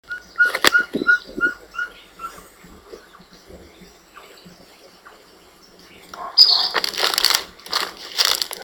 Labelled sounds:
Ferruginous Pygmy Owl (Glaucidium brasilianum)
- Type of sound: call, song
- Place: Finca Tamashan, San Marcos, Guatemala
- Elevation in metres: 0
- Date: 2012-10-16 10:30